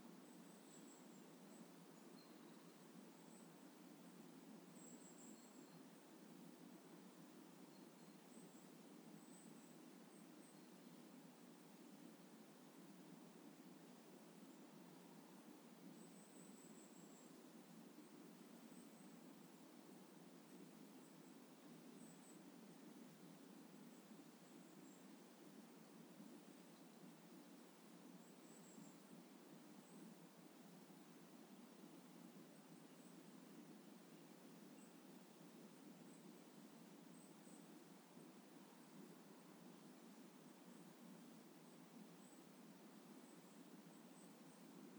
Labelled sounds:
Goldcrest (Regulus regulus)
- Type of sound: call